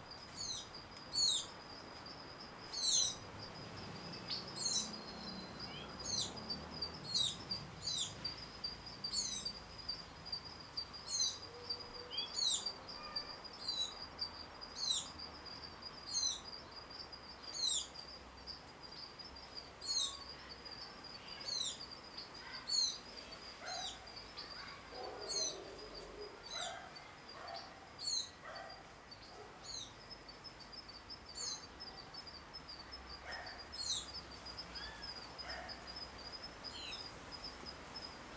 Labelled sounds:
Variable Oriole (Icterus pyrrhopterus)
- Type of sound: call